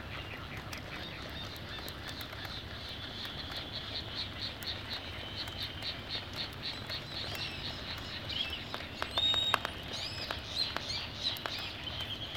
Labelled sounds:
Laysan Albatross (Phoebastria immutabilis)
- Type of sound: bill clappering